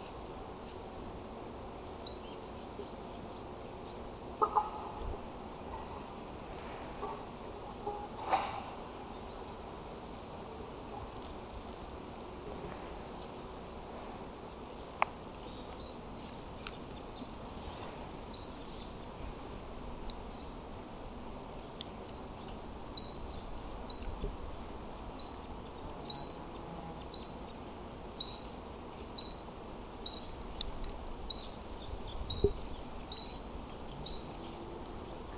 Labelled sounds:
Common Chiffchaff (Phylloscopus collybita)
- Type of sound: call